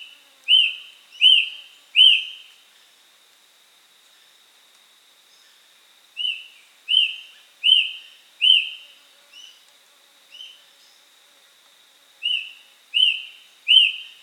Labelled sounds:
Rusty-breasted Cuckoo (Cacomantis sepulcralis)
- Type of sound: song